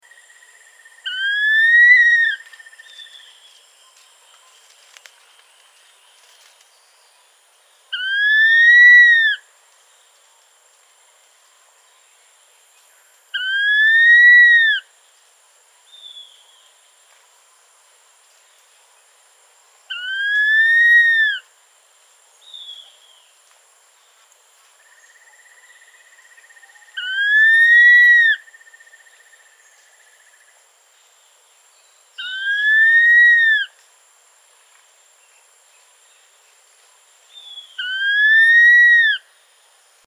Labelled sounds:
Rufous-tailed Flatbill (Ramphotrigon ruficauda)
- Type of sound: song
- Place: Brazil Cristalino Jungle Lodge, MT, Brazil
- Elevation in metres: 250
- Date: 2009-10-06 08:30